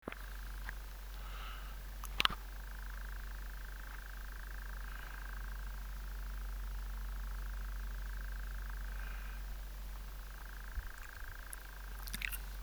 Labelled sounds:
Rufous-cheeked Nightjar (Caprimulgus rufigena)
- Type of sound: call
- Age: adult
- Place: Wooded hills, Sandymountpark, Fauresmith, Free State, South Africa
- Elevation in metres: 1500
- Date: 2022-09-16 05:00
- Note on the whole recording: calling from wooded areas, flush a bird previous day between trees. Call bit far